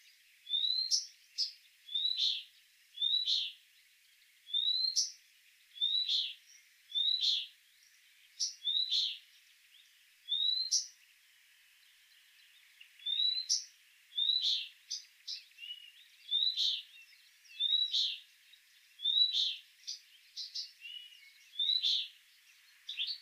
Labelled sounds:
Blyth's Reed Warbler (Acrocephalus dumetorum)
- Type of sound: song